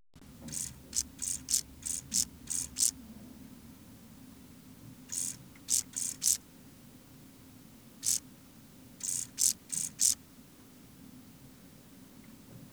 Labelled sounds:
Field Grasshopper (Chorthippus brunneus)
- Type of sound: rivalry song
- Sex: male
- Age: adult
- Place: Amsterdam, Geuzenveld, Netherlands
- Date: 1992-08-08
- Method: studio recording
- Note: rivaliserende mannen, op 0.00